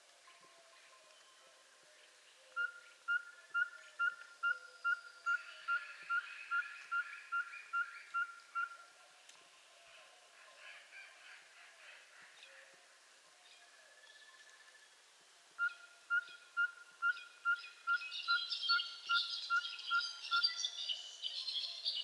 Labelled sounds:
Colima Pygmy Owl (Glaucidium palmarum)
- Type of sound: song